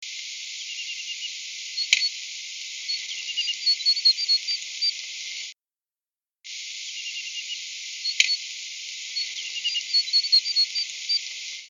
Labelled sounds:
Cricket Warbler (Spiloptila clamans)
- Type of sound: duet, song
- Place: KM60 from Aousserd, Aousserd Road, Western Sahara, Morocco
- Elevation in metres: 290
- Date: 2012-01-28 11:10
- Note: Pair duetting, looped once